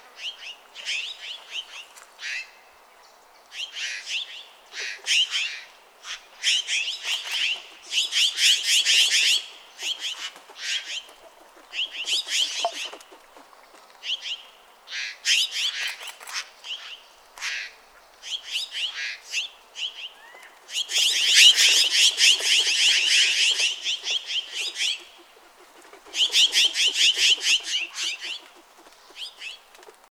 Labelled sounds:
Transvolcanic Jay (Aphelocoma ultramarina)
- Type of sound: call